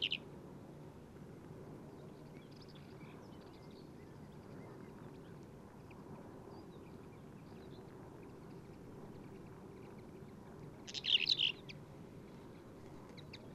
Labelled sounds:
Western Black-eared Wheatear (Oenanthe hispanica)
- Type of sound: song